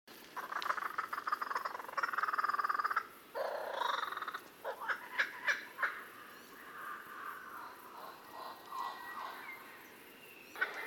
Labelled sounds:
Laughing Kookaburra (Dacelo novaeguineae)
- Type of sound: call
- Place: Sherbrooke Forest, Belgrave, Victoria, Australia
- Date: 2012-01-01 11:01